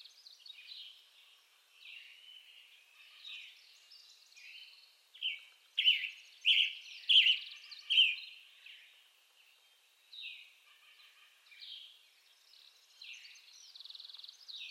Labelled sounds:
Western Tanager (Piranga ludoviciana)
- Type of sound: dawn song